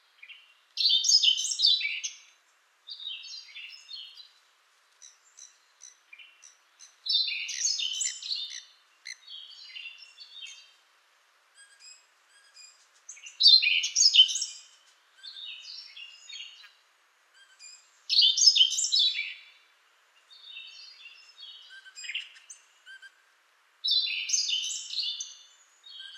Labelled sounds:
Orange-billed Nightingale-Thrush (Catharus aurantiirostris)
- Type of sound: song